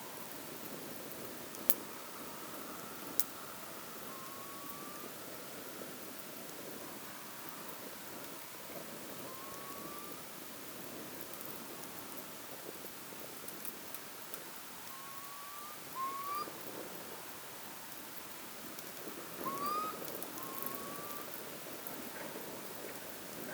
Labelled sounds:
Little Owl (Athene noctua)